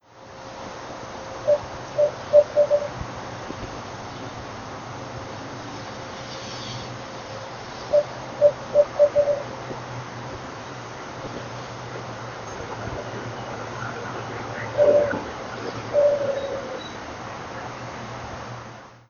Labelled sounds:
Western Screech Owl (Megascops kennicottii)
- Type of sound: song
- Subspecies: bendirei
- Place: Logan, Cache County, Utah, United States
- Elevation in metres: 1400
- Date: 2011-05-16 21:32